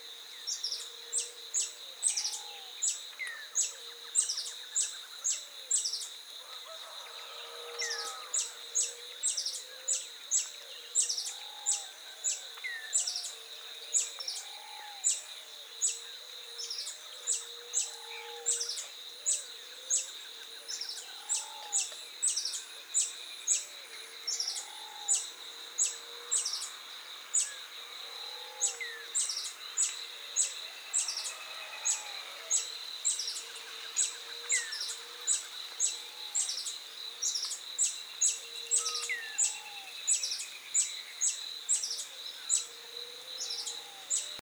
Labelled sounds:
Planalto Hermit (Phaethornis pretrei)
- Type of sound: song